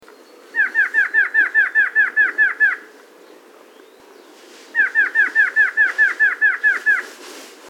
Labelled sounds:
Variable Antshrike (Thamnophilus caerulescens)
- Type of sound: song
- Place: Brazil Pedra de Baú, Campos do Jordao, SP, Brazil
- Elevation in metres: 1600
- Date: 2010-08-25 06:23